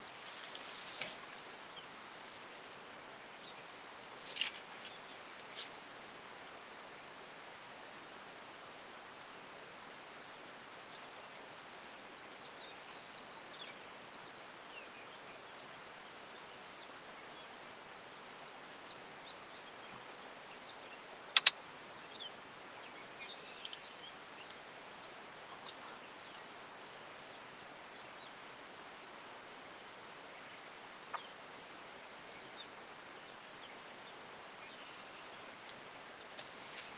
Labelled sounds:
Grasshopper Sparrow (Ammodramus savannarum)
- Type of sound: song
- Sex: male
- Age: adult
- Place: Newmarket (near Newington), Rockingham County, New Hampshire, United States
- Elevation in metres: 20
- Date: 2022-06-26 07:02
- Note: Bird was singing from the top of a chain-link fence. Recording normalized to -3dB. Beginning and end trimmed to remove noises by the recordist but otherwise no modifications